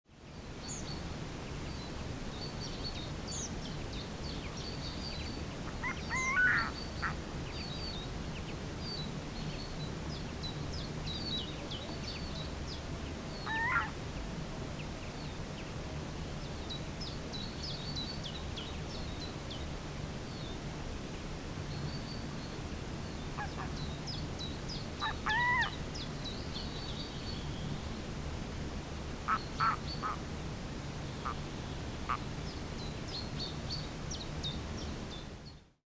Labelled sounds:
Red-throated Loon (Gavia stellata)
- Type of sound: flight call, migratory bird
- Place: Paldiski linn, Harju maakond, Estonia
- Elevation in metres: 30
- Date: 2017-05-10 10:00